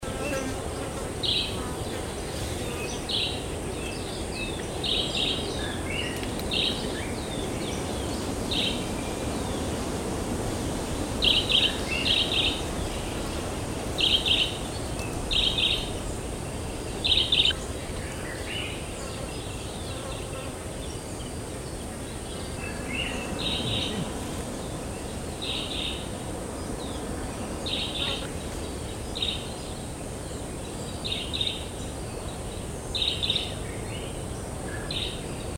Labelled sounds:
Bar-throated Apalis (Apalis thoracica)
- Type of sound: call
- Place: Chowo Forest patch, Nyika NP, Malawi
- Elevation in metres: 2200
- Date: 2017-12-02 08:30